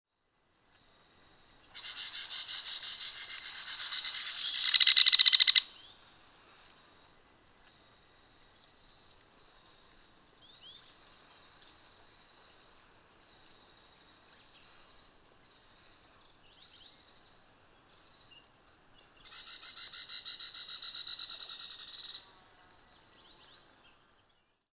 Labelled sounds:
Rufous-bellied Woodpecker (Dendrocopos hyperythrus)
- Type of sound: call
- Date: 2019-04-20 5:56